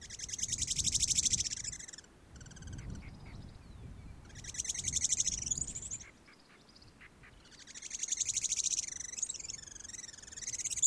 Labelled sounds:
Sharp-billed Canastero (Asthenes pyrrholeuca)
- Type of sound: song